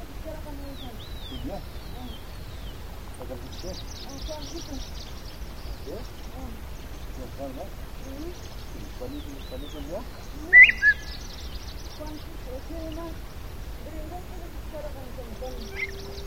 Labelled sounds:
Huayco Tinamou (Rhynchotus maculicollis)
- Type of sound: song